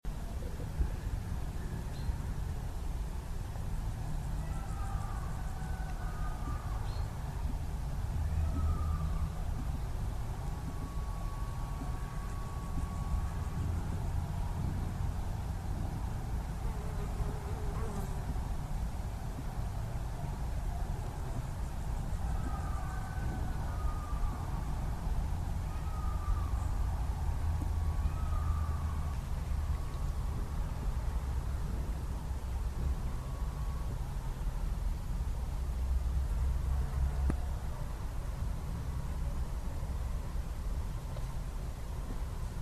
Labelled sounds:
Indian Peafowl (Pavo cristatus)
- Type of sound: call
- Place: Goyan, Pontevedra, Galicia, Spain
- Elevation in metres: 40
- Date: 2018-07-22 13:08
- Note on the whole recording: Escape from captivity